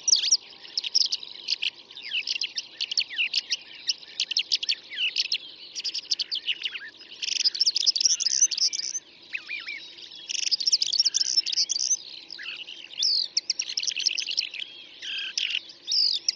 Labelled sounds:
Calandra Lark (Melanocorypha calandra)